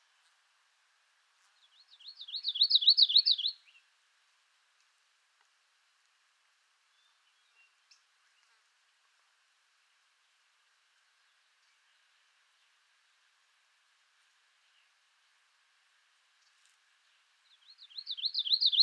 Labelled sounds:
Painted Whitestart (Myioborus pictus)
- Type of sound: song